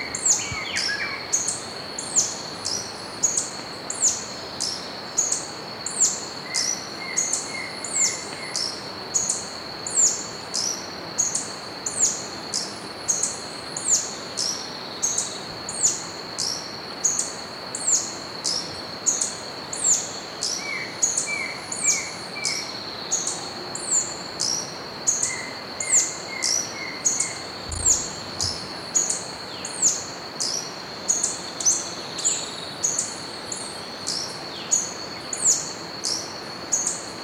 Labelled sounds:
Lazuline Sabrewing (Campylopterus falcatus)
- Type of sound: song